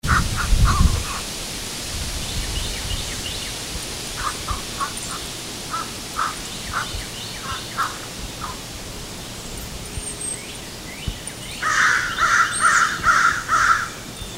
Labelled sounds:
American Crow (Corvus brachyrhynchos)
- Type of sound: call
- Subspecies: brachyrhynchos
- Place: Knoxville, Tennessee, United States
- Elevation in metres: 100
- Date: 2010-06-09
- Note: some rattling from my dog's collar